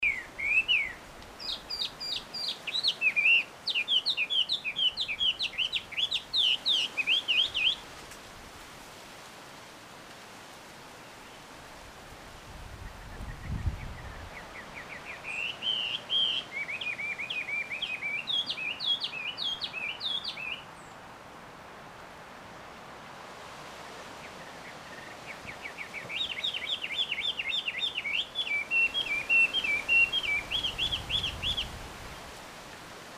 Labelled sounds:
Taiwan Hwamei (Garrulax taewanus)
- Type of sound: song
- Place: nr Kenting National Park, Taiwan
- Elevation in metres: 50
- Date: 2009-04-22 13:00